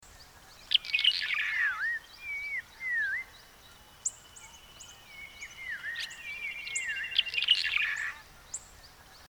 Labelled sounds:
Red-breasted Swallow (Cecropis semirufa)
- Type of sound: song
- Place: Mwekera Forestry College, Kitwe, Copperbelt, Zambia
- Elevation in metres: 1200
- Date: 2023-11-05
- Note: from wire